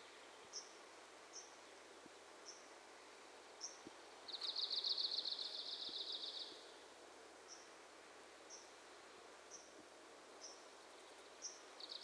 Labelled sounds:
Arctic Warbler (Phylloscopus borealis)